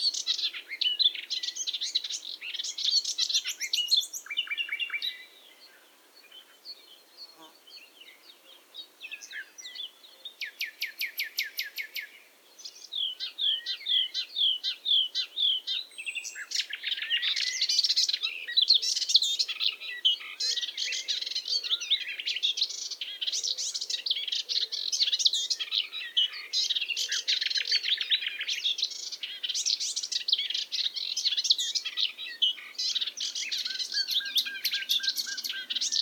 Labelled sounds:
Melodious Warbler (Hippolais polyglotta)
- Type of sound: song